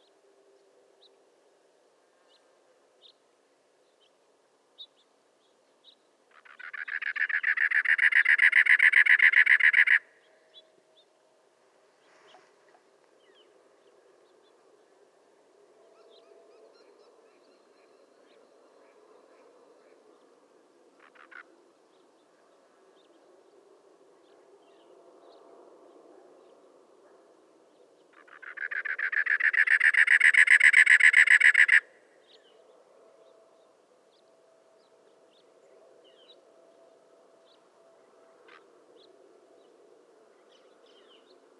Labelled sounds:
Cactus Wren (Campylorhynchus brunneicapillus)